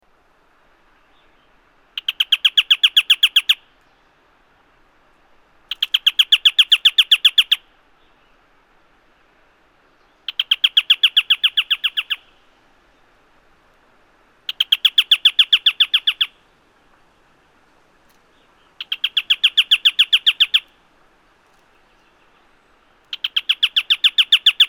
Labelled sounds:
Ochre-flanked Tapaculo (Eugralla paradoxa)
- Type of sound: song
- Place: Parque Nacional Nahuelbuta entrance road, VIII Region, Chile
- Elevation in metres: 800
- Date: 2011-11-11 08:00